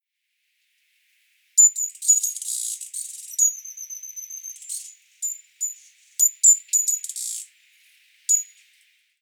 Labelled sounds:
Green-backed Firecrown (Sephanoides sephaniodes)
- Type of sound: call
- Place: Plaza Panama, Vitacura, Santiago, Región Metropolitana, Chile
- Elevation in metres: 750
- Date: 2017-08-25 06:30
- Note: The bird has been mantained perched on a stick near a feeder